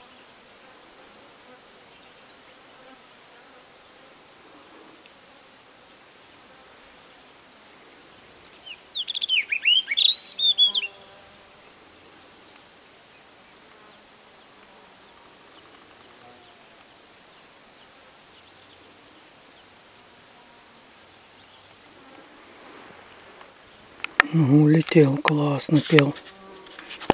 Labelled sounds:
Common Rock Thrush (Monticola saxatilis)
- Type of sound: song